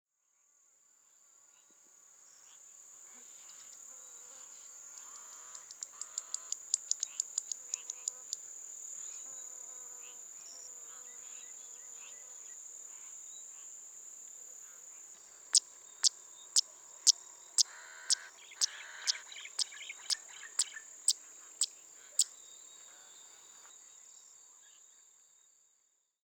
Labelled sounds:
Madagascar Cisticola (Cisticola cherina)
- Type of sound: song
- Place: Isalo National Park, Isalo, Madagascar
- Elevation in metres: 800
- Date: 2015-11-03 05:32